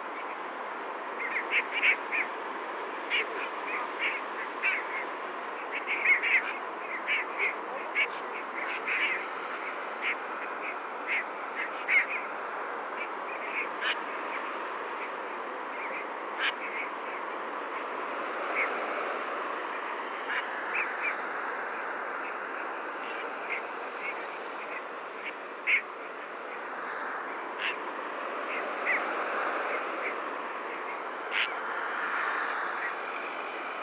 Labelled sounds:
Little Bittern (Ixobrychus minutus)
- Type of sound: flight call